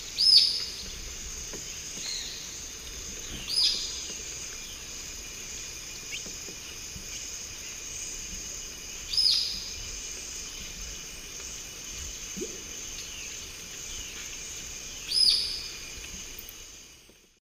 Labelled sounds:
Sulphury Flycatcher (Tyrannopsis sulphurea)
- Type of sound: (single-noted) call